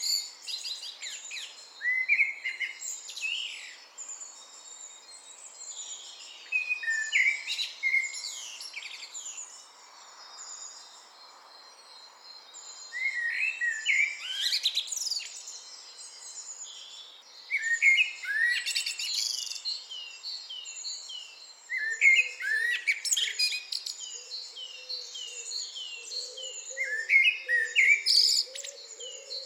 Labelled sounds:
Common Blackbird (Turdus merula)
- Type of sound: song